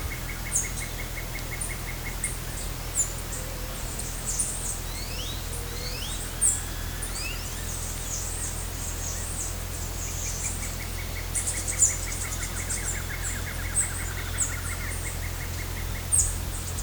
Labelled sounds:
Northern White-fringed Antwren (Formicivora intermedia)
- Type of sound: song
- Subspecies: alticincta
- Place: Isla Viveros, Panamá Province, Balboa District, Panama
- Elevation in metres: 5
- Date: 2019-03-31 08:35
- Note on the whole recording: Two cuts of the same adult male. Bird vocalizing while actively foraging quite high in tangles over secondary vegetation. Unsure if this bird responded to recorded songs of Northern White-fringed Antwrens from Colombia (response heard long after playing it)